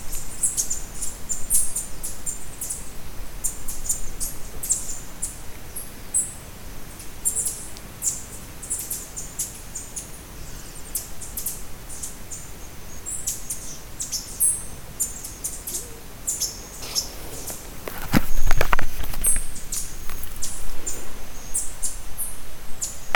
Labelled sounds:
Snowcap (Microchera albocoronata)
- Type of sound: call